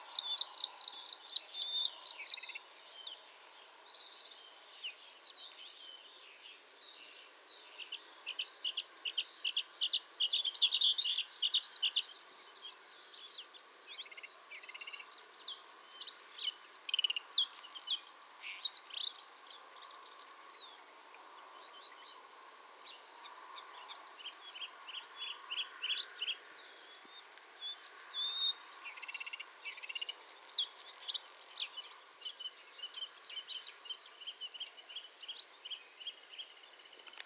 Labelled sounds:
Bluethroat (Luscinia svecica)
- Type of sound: song